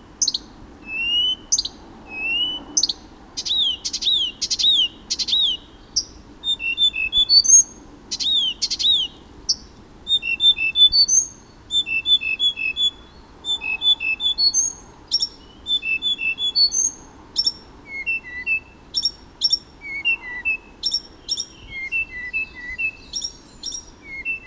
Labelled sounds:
Blyth's Reed Warbler (Acrocephalus dumetorum)
- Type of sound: song